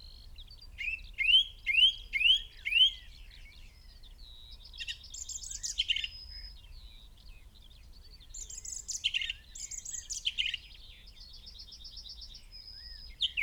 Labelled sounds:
Song Thrush (Turdus philomelos)
- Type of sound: song